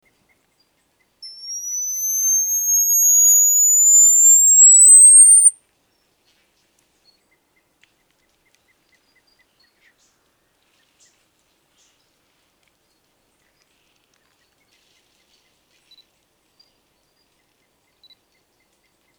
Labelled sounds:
Barred Fruiteater (Pipreola arcuata)
- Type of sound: song
- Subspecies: viridicauda
- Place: Chuspipata, La Paz, Bolivia
- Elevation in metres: 3000
- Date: 2013-08-26 12:30
- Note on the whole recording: natural vocalization; song from a male bird perched fairly high up in high-elevation yungas forest with bamboo dominated understory